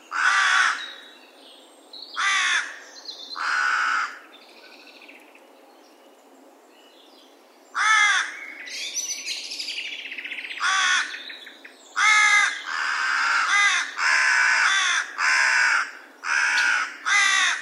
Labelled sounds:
Carrion Crow (Corvus corone)
- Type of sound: call